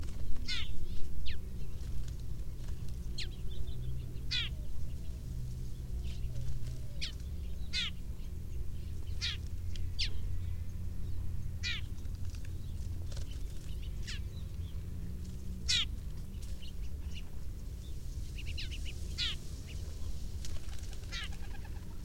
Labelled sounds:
Black-vented Oriole (Icterus wagleri)
- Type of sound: call
- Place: Monte Alban, Oaxaca, Mexico
- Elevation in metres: 1900
- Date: 2013-12-27 09:00